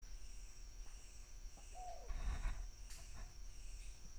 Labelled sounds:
Black Bittern (Ixobrychus flavicollis)
- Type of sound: call
- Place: Nusa Tenggara Timur, Indonesia
- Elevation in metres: 20
- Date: 2011-07-04 18:30
- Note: This ID of this recording has not yet been independently confirmed Unidentified scops-owl that was calling in the mangroves. Also recorded by Filip Verbelen and Rob Hutchinson on other times